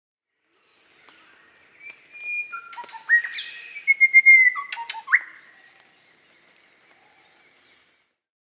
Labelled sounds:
Rufous Shrikethrush (Colluricincla rufogaster)
- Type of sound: song
- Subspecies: griseata
- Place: Julatten, Mareeba Shire, Queensland, Australia
- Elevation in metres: 460
- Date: 2020-01-14 08:30